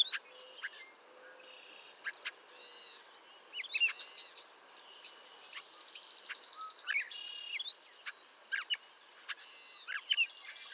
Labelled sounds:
Grey Catbird (Dumetella carolinensis)